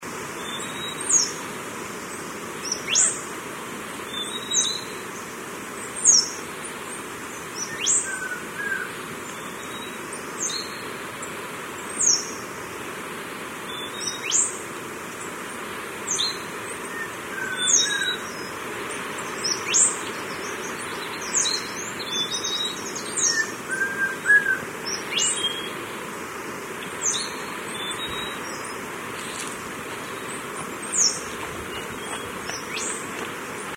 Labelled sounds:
Grey-browed Brushfinch (Arremon assimilis)
- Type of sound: song
- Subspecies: nigrifrons
- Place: Loja: above Jimbura, Ecuador
- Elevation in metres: 3000
- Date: 1992-11-12 05:44